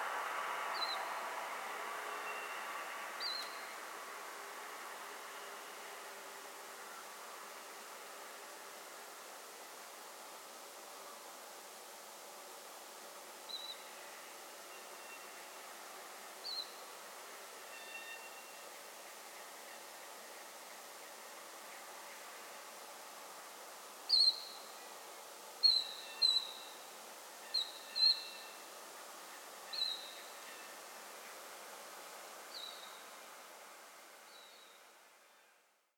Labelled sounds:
Eurasian Coot (Fulica atra)
- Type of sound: song